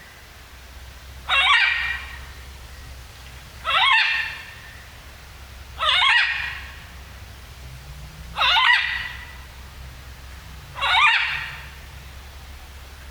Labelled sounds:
Red-and-green Macaw (Ara chloropterus)
- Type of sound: call